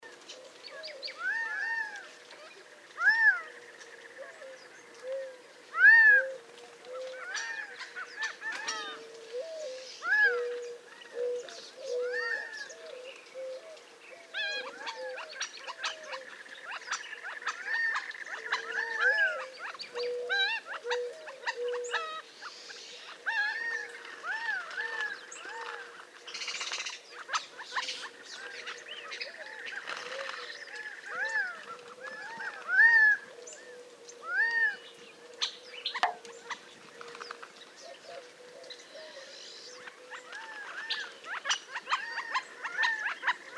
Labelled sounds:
Gambel's Quail (Callipepla gambelii)
- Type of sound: call, song
- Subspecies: gambelii
- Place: Rodeo, Hidalgo County, New Mexico, United States
- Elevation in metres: 1200
- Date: 2015-04-25 06:43
- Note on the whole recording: at least eight males in a dense cluster and at least a few females around, with strong interactions and competition in a area of thickets; particularly excited outbursts at 4:45 and 8:36